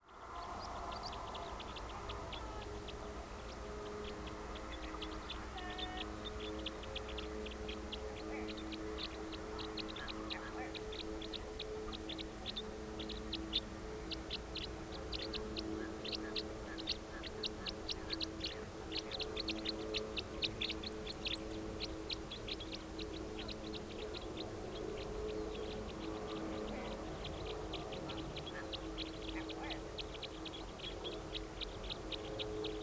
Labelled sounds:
Red Crossbill (Loxia curvirostra)
- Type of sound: flight call
- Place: Harden Quarries, Penistone, South Yorkshire, England, United Kingdom
- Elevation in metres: 400
- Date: 2023-10-12 10:09
- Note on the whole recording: Type N4 and N11 flight calls